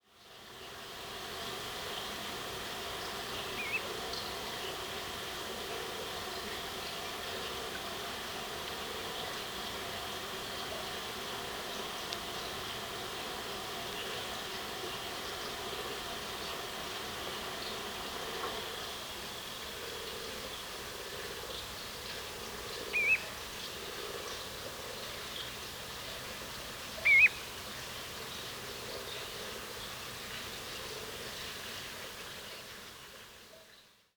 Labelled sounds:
Common Ringed Plover (Charadrius hiaticula)
- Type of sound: nocturnal flight call
- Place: Hampden Park, East Sussex, United Kingdom
- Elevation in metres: 20
- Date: 2022-03-04 01:00